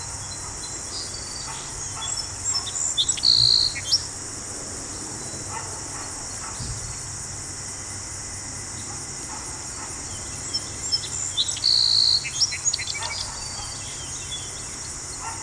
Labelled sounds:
Song Sparrow (Melospiza melodia)
- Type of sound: song